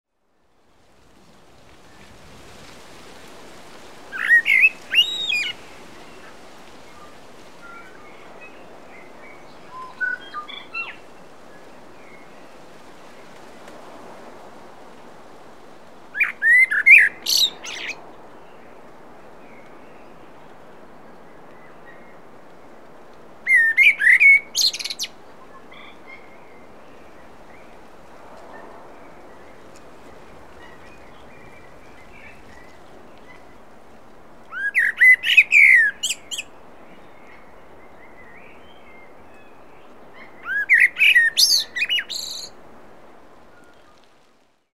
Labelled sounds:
Common Blackbird (Turdus merula)
- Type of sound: song
- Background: Tui (Prosthemadera novaeseelandiae)
- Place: Pilgrims Cottage, Oban, Southland District, Southland, New Zealand
- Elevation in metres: 20
- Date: 2016-12-20 04:50
- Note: Blackbird singing in a garden at dawn, well before sunrise Recording Equipment: Sennheiser ME 67, Sounddevices 702